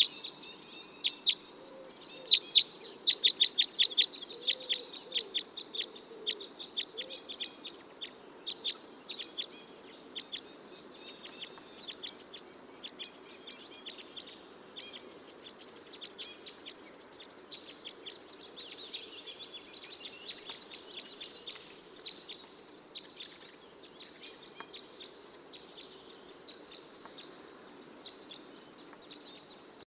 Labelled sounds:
Two-barred Crossbill (Loxia leucoptera)
- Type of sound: call